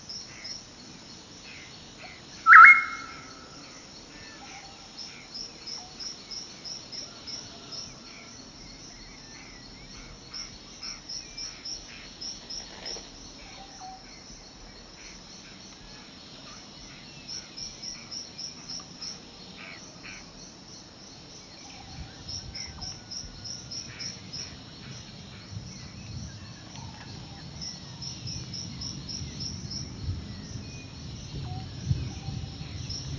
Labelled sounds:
Black-capped Tinamou (Crypturellus atrocapillus)
- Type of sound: Song